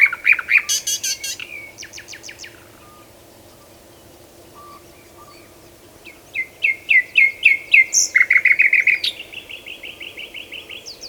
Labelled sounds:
Common Nightingale (Luscinia megarhynchos)
- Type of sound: song